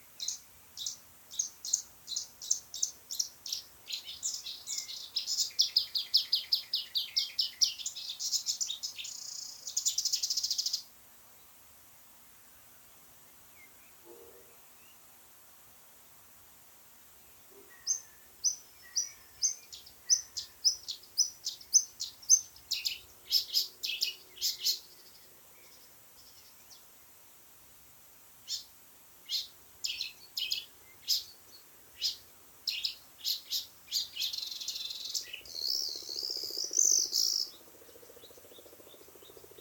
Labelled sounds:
Marsh Warbler (Acrocephalus palustris)
- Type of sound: song